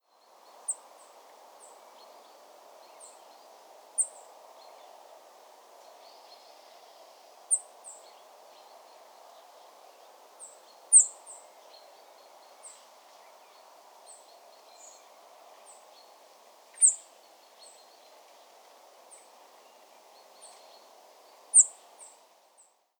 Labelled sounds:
Rock Bunting (Emberiza cia)
- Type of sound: call
- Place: Roquefixade, Ariège, Occitanie, France
- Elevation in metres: 750
- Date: 2020-02-08 08:05